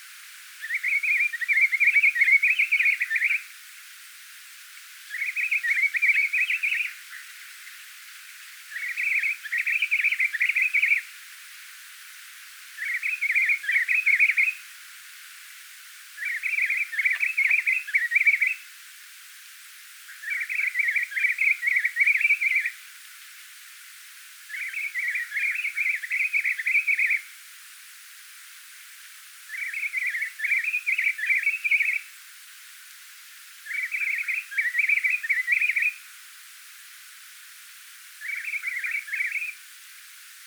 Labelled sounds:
East Coast Akalat (Sheppardia gunningi)
- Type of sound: song